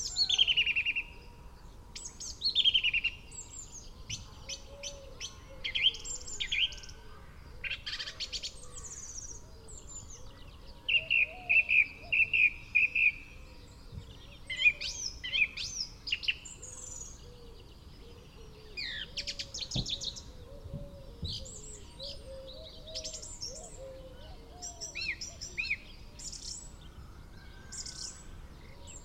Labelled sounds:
Song Thrush (Turdus philomelos)
- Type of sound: song